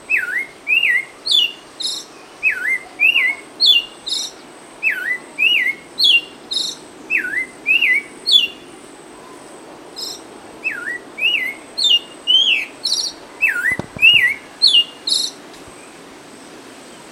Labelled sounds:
Sao Tome Thrush (Turdus olivaceofuscus)
- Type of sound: song